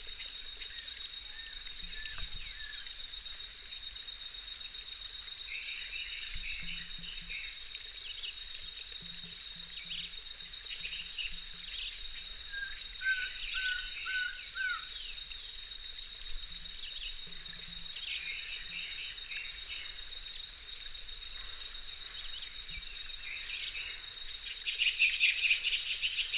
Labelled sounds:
Black-throated Trogon (Trogon rufus)
- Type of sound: song